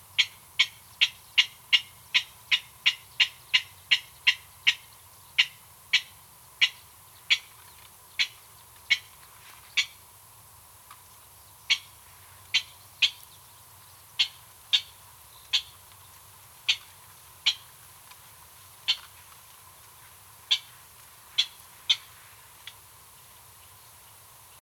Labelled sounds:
Ridgway's Rail (Rallus obsoletus)
- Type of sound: song